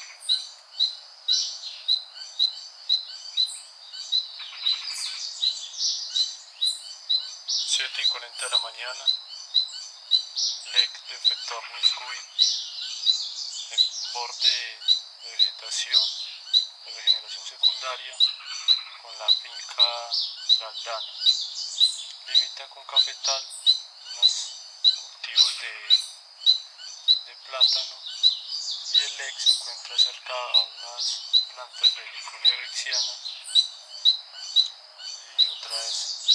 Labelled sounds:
Green Hermit (Phaethornis guy)
- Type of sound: song